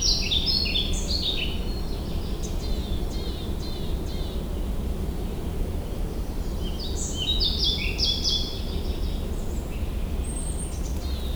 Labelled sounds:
European Pied Flycatcher (Ficedula hypoleuca)
- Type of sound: song